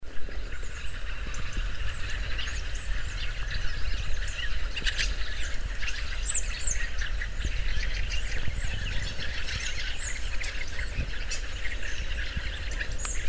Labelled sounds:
Fieldfare (Turdus pilaris)
- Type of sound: song
- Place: Forest at Subotica Sands (near Kelebija), Severnobački okrug, Vojvodina, Serbia
- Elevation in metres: 130
- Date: 2018-02-04 14:32
- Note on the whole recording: Collective singing group of at least 50 birds